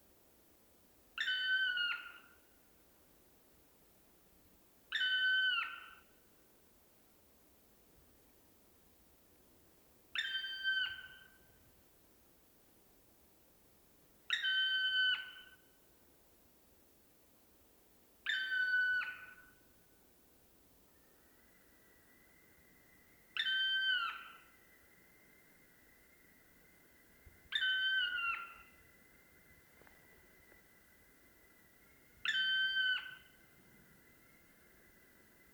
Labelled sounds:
Black Woodpecker (Dryocopus martius)
- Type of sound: call